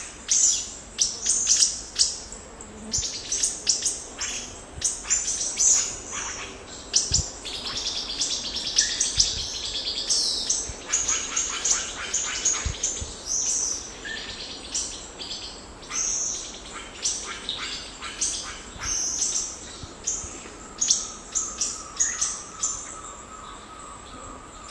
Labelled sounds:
Olive-green Tanager (Orthogonys chloricterus)
- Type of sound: song